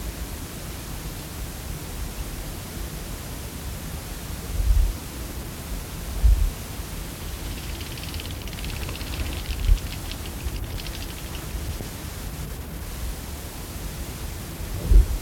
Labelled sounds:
Island Swiftlet (Aerodramus inquietus)
- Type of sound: call
- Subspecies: inquietus
- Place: Mt. Finkol, Kosrae, Federated States of Micronesia, Micronesia
- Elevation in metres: 100
- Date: 2008-10-10 12:00